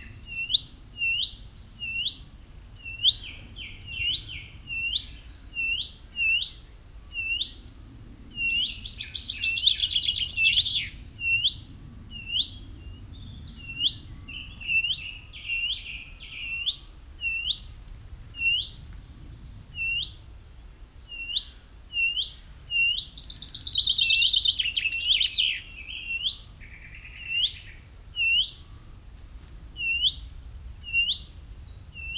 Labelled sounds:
Willow Warbler (Phylloscopus trochilus)